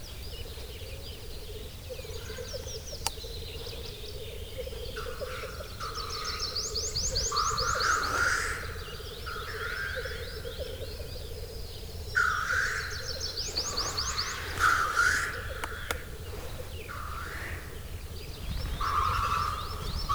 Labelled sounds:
Tree Pipit (Anthus trivialis)
- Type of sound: song